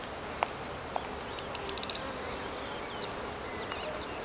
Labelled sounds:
Corn Bunting (Emberiza calandra)
- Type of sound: song
- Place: Amman, Amman Governorate, Jordan
- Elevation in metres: 700
- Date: 2023-04-04 11:00